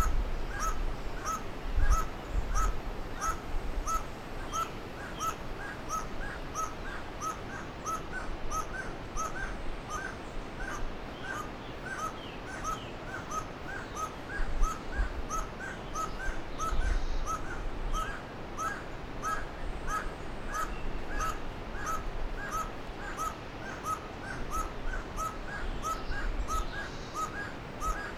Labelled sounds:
Crimson-rumped Toucanet (Aulacorhynchus haematopygus)
- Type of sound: duet